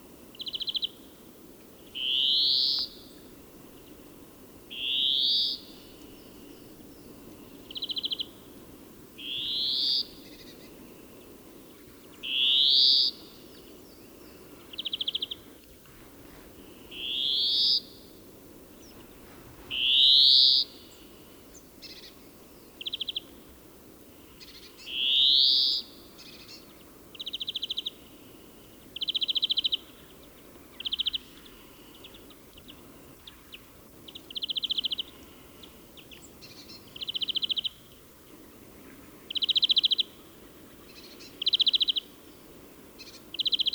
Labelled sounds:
European Greenfinch (Chloris chloris)
- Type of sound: song